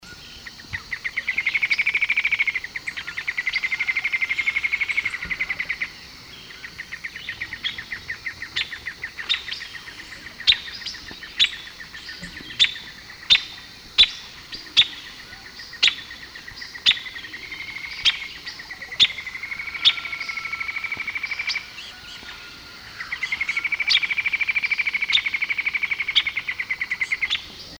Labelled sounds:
Pale-legged Hornero (Furnarius leucopus)
- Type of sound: call
- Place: Reserva Extrativista Alto Juruá. Foz do Breu, Brazil
- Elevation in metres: 240
- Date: 1999-09-11 06:00
- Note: Terra firme forest edge at open area behind settlement. IDed by Dan Lane